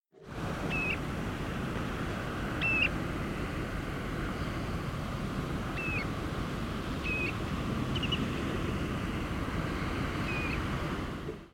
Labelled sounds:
Common Ringed Plover (Charadrius hiaticula)
- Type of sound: flight call
- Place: Suffolk, England, United Kingdom
- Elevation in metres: 0
- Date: 2018-09-01 08:00